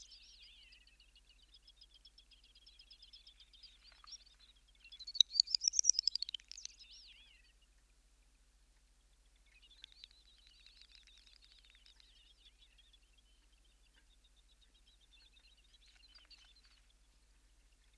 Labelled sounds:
Great Snipe (Gallinago media)